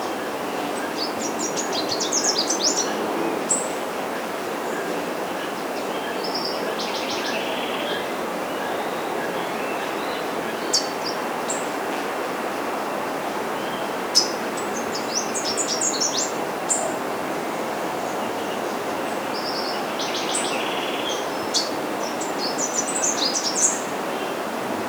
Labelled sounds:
Chestnut-capped Warbler (Basileuterus delattrii)
- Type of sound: call, song
- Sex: male
- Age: adult
- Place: Tambor, Alajuela, Alajuela Province, Costa Rica
- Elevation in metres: 850
- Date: 2024-02-17 09:30